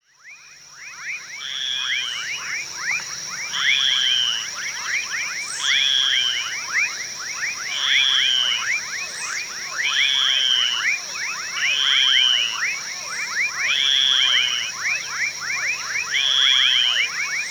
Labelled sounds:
Ocellated Crake (Micropygia schomburgkii)
- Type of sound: song
- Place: Candelaria, Misiones, Argentina
- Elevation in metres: 160
- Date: 2021-10-30 18:30